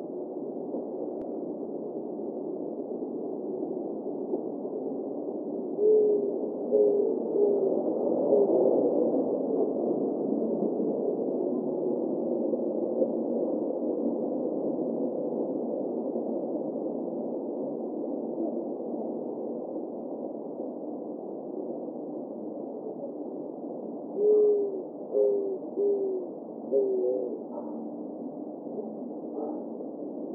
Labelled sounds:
Eared Dove (Zenaida auriculata)
- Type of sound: song